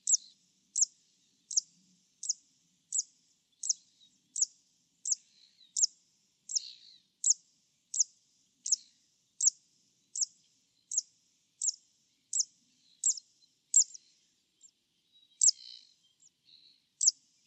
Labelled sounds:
Zitting Cisticola (Cisticola juncidis)
- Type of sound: song